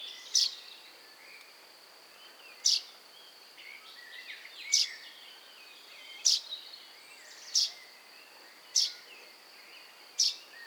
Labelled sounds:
Common Chaffinch (Fringilla coelebs)
- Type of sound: begging call
- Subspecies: coelebs
- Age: juvenile
- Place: Paslières, Puy-de-Dôme, Auvergne-Rhône-Alpes, France
- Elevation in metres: 400
- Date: 2019-05-31 20:30
- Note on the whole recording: Fledgling begging from a branch. Father gets sighted at 0:51 and the fledgling eventually gets fed. Distance: <3m Equipment: Tascam DR-100mkIII + Sennheiser ME-66/K6 + Rycote Windjammer Edits: -6dB high-pass filter at 1000Hz